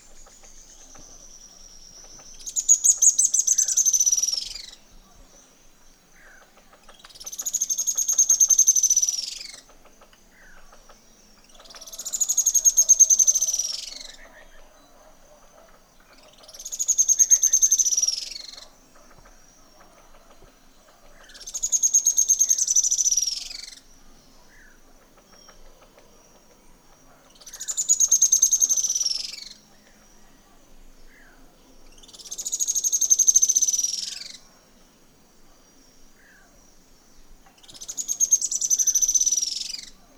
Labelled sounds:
Grey-headed Spinetail (Cranioleuca semicinerea)
- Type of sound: canto